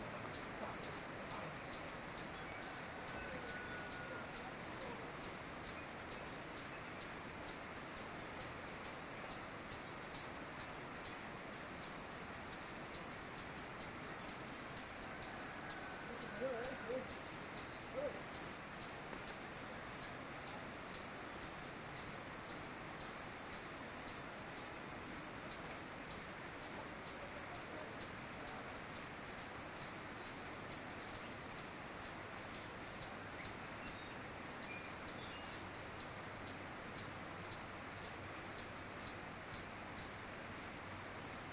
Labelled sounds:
Violet Sabrewing (Campylopterus hemileucurus)
- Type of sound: call
- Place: Parque Nacional La Tigra, Rosario, Francisco Morazan, Honduras
- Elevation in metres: 1838
- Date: 2010-09-09 6:47
- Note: perched call of male with another responding in background